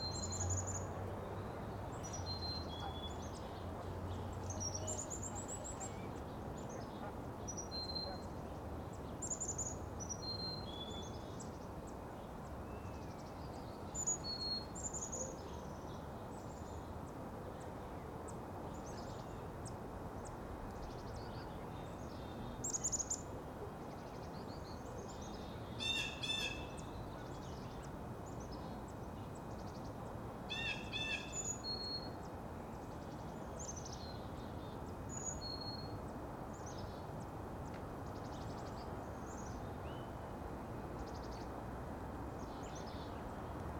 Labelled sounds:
Black-capped Chickadee (Poecile atricapillus)